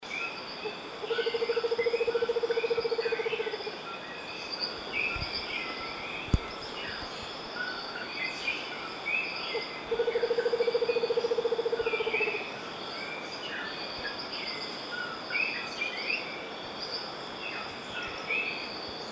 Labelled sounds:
Puerto Rican Owl (Gymnasio nudipes)
- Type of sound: song
- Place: Casa Cubuy, El Yunque NP, Puerto Rico
- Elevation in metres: 400
- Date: 2009-04-04 06:05